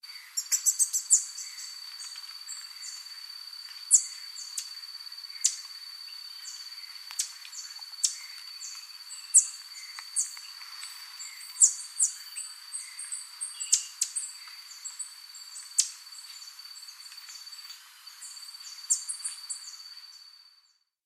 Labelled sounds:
Yellow-backed Tanager (Hemithraupis flavicollis)
- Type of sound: call
- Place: Reserva Ecológica de Guapi Açu (REGUA), RJ, Brazil
- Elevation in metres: 30
- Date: 2015-09-05 12:00